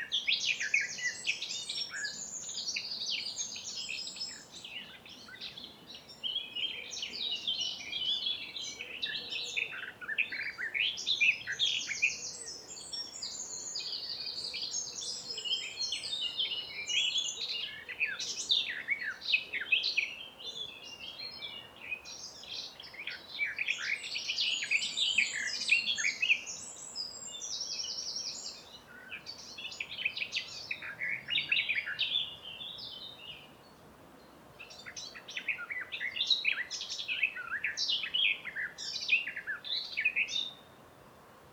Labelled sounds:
Garden Warbler (Sylvia borin)
- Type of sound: song